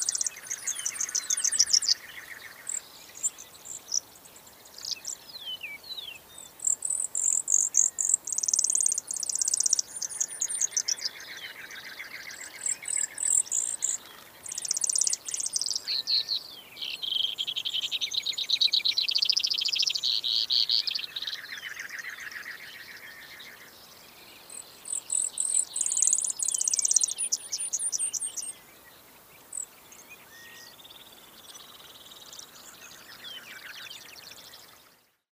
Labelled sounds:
Brewer's Sparrow (Spizella breweri)